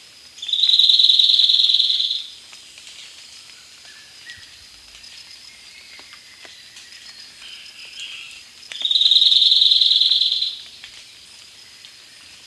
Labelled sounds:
Scalloped Antbird (Myrmoderus ruficauda)
- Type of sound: song